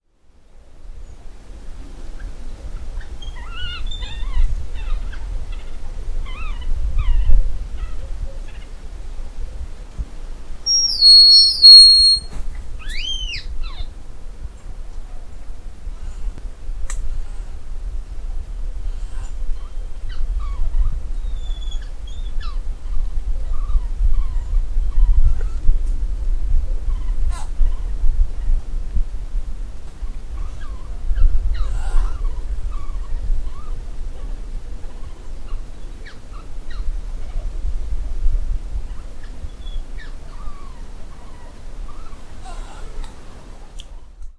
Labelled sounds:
Grey-winged Cotinga (Lipaugus conditus)
- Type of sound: call, song
- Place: Pico da Caledônia, Nova Friburgo, RJ, Brazil
- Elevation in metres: 1800
- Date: 2017-06-10 08:00